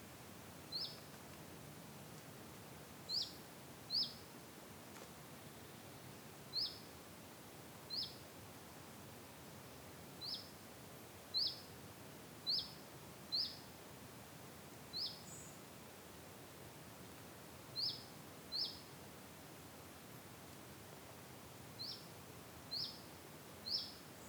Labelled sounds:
Common Chiffchaff (Phylloscopus collybita)
- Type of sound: call